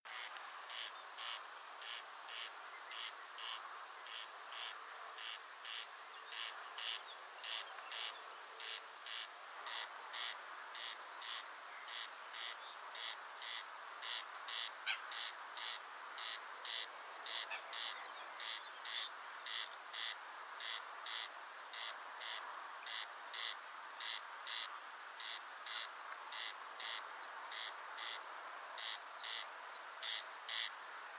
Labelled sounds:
Corn Crake (Crex crex)
- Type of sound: song
- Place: Erquighem-lys, Nord, Hauts-de-France, France
- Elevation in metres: 10
- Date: 2014-06-18 21:30
- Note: Recorded with iphone. Bird singing while turning, in the grass